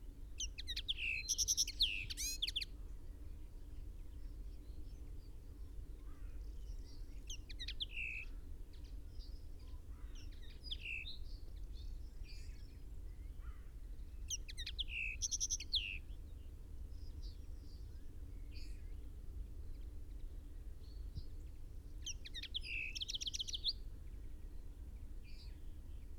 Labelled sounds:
Common Linnet (Linaria cannabina)